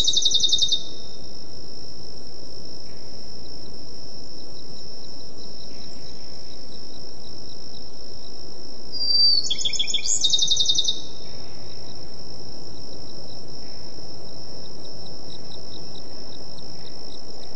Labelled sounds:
Bachman's Sparrow (Peucaea aestivalis)
- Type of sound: song